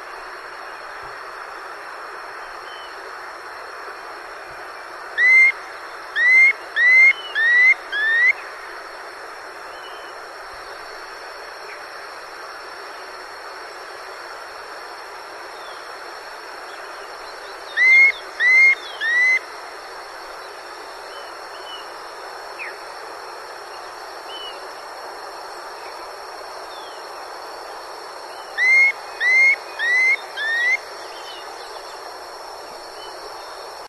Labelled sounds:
Planalto Tyrannulet (Phyllomyias fasciatus)
- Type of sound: song